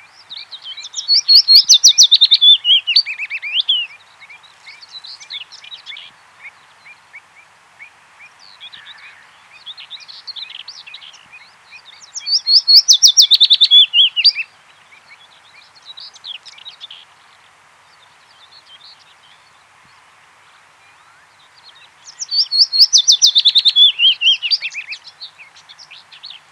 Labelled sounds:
Willow Warbler (Phylloscopus trochilus)
- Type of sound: song